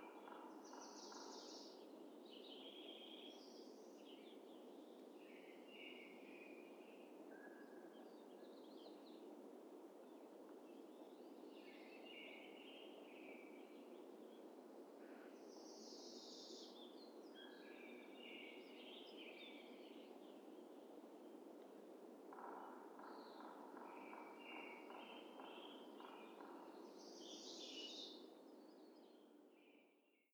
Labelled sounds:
Williamson's Sapsucker (Sphyrapicus thyroideus)